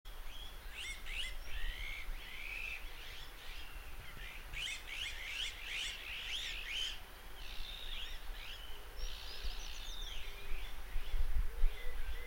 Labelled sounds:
Iberian Magpie (Cyanopica cooki)
- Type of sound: call, flight call
- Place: río jándula, sierra de andújar, jaén, andalucía, Spain
- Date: 2017-03-17